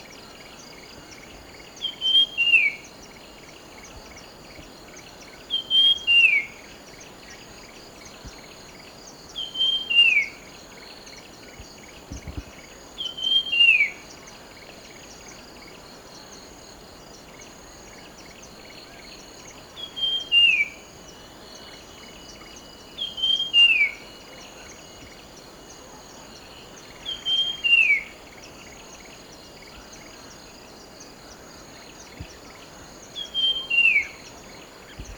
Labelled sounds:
Puff-throated Babbler (Pellorneum ruficeps)
- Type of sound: song